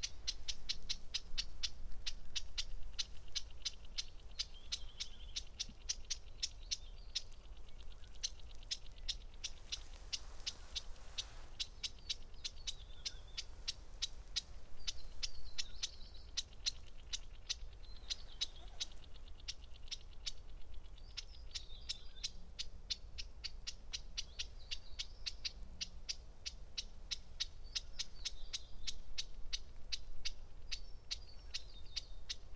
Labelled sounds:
Brown Bush Warbler (Locustella luteoventris)